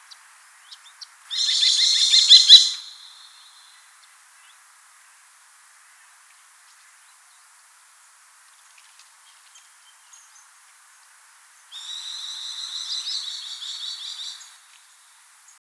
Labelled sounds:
Common Kestrel (Falco tinnunculus)
- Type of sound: flight call
- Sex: male
- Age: adult
- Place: Kiesgrube Thaining, near Thaining/Issing, Landsberg am Lech, Oberbayern, Bayern, Germany
- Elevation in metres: 700
- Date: 2023-08-14 06:29
- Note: hunts since days mainly in the northern pit, flies close above me